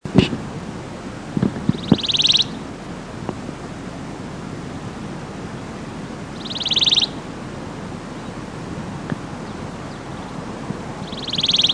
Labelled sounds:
Wailing Cisticola (Cisticola lais)
- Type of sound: song
- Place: Paardeplaats, Lydenburg, Mpumalanga, South Africa
- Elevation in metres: 1900
- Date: 1991-12-20 08:00
- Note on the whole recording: male displaying